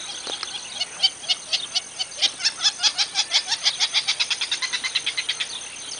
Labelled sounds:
Wattled Jacana (Jacana jacana)
- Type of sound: song
- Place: Petrolândia, Santa Catarina, Brazil
- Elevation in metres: 460
- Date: 2011-11-05 16:15